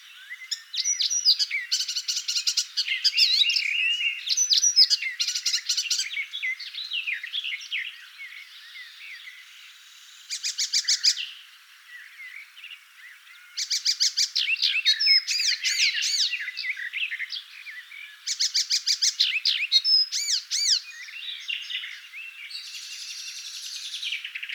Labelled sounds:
Icterine Warbler (Hippolais icterina)
- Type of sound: song